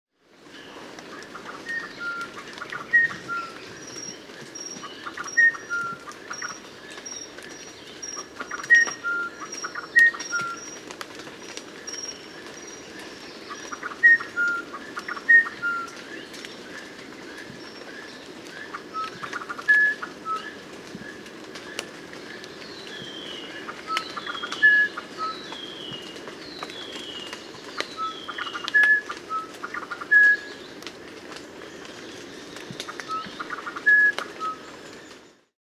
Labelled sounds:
Song Wren (Cyphorhinus phaeocephalus)
- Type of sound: song
- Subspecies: lawrencii
- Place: Cerro Azul area, Panama
- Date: 2015-02-23 8:00